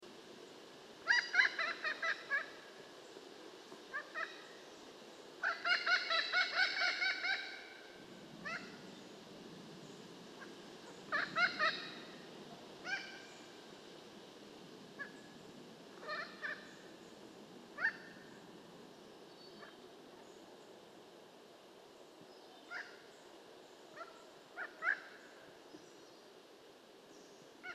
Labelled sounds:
Thick-billed Parrot (Rhynchopsitta pachyrhyncha)
- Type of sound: call
- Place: Cerro Cinco Millas, near Madera, Chihuahua, Mexico
- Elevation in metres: 2700
- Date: 2021-08-10 15:19
- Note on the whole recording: colony area; interval shortened at 2:45, primarily one bird of two near a nest hole, taking off at the end